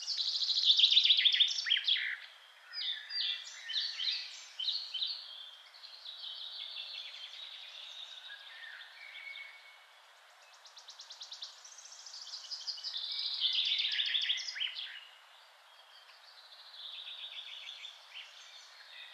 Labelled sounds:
Common Chaffinch (Fringilla coelebs)
- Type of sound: song